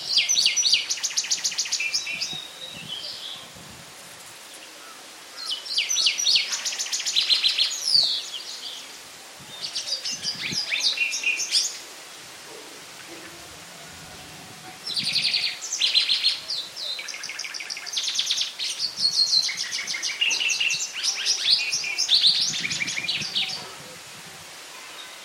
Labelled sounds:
White-browed Wagtail (Motacilla maderaspatensis)
- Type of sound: song
- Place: Kumbharoshi, Pratapgad, India
- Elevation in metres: 750
- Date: 2011-03-18 16:33
- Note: Song with lot of variations